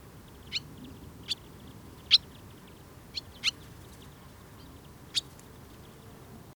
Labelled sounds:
Barn Swallow (Hirundo rustica)
- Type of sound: flight call
- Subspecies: rustica
- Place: Tennenloher Forst, Bayern, Germany
- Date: 2008-08-14